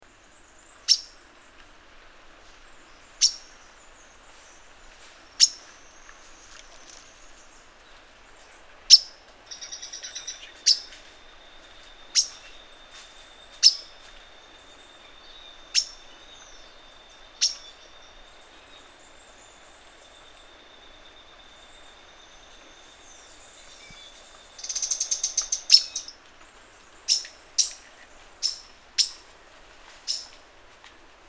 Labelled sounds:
Pacific Tuftedcheek (Pseudocolaptes johnsoni)
- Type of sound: call
- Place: Chical road, Carchi, Ecuador
- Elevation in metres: 2050
- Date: 2011-08-01 11:35
- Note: response to playback; song from another bird audible in the background at 24.5s